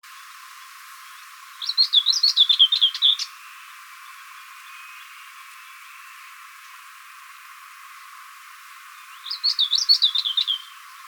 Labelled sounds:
Common Whitethroat (Curruca communis)
- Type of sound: song
- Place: Cheboksary, gorod Cheboksary, Республика Чувашская - Чувашия, Russian Federation
- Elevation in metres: 190
- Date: 2014-06-02 11:30